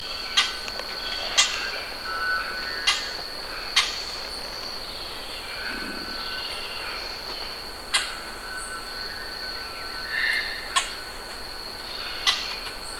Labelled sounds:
Tepui Foliage-gleaner (Syndactyla roraimae)
- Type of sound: call
- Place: Upper escalera, Bolivar, Venezuela
- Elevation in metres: 1000
- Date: 2002-08-01 09:00
- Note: ID certainty 100%. (Archiv. tape 157 side B track 3 seq. A)